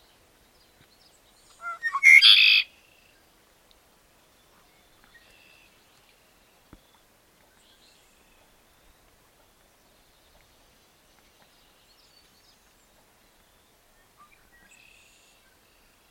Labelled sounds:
Red-winged Blackbird (Agelaius phoeniceus)
- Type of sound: call, song
- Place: Foam Lake No. 276 (near Margo), Division No. 10, Saskatchewan, Canada
- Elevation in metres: 550
- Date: 2014-06-13 09:14
- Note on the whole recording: Recorded with Sennheiser ME66/K6 and Olympus LS-14. Modifications: HPF 800